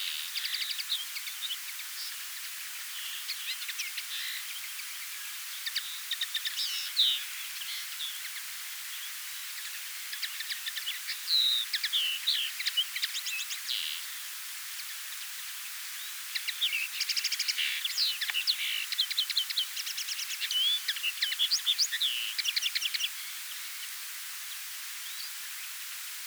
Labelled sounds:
Common Linnet (Linaria cannabina)